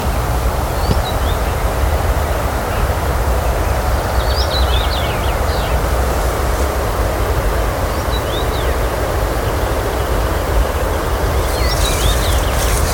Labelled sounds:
Common Rosefinch (Carpodacus erythrinus)
- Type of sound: song
- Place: Münster-Geschinen, Goms, Wallis, Switzerland
- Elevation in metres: 1300
- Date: 2016-06-24 20:30